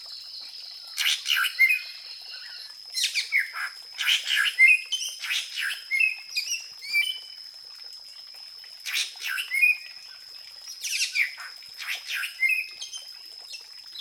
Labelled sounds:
Greater Racket-tailed Drongo (Dicrurus paradiseus)
- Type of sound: call
- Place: Wat Tham Prathun (Tham Prathun Temple), Chonburi, Thailand
- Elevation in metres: 170
- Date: 2020-05-18 13:00